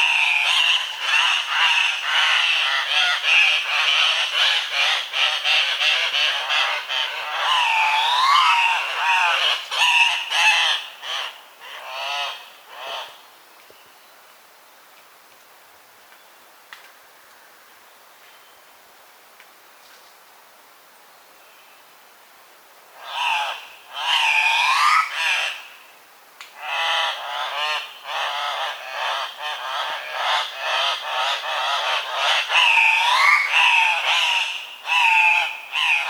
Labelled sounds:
Andean Cock-of-the-rock (Rupicola peruvianus)
- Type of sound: call